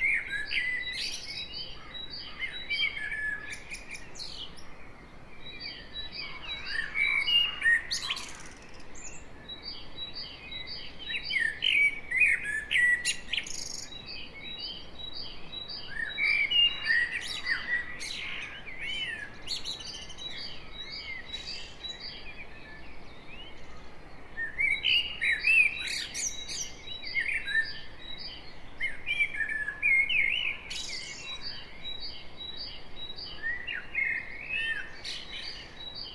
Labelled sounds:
Common Blackbird (Turdus merula)
- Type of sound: song